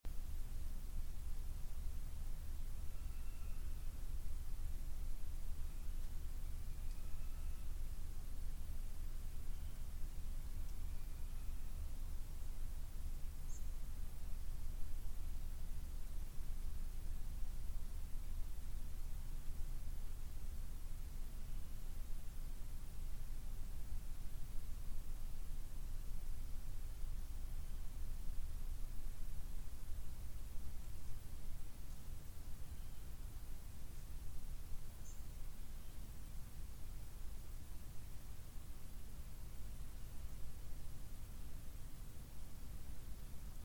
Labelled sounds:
Spotted Flycatcher (Muscicapa striata)
- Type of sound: nocturnal flight call
- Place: Kinnaird Castle, near Brechin, United Kingdom
- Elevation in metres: 20
- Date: 2020-09-17 04:00